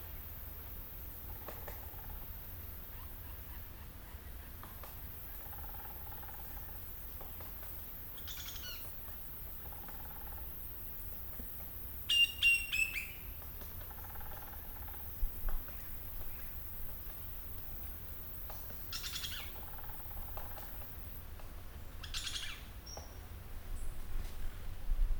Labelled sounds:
Cinnamon Woodpecker (Celeus loricatus)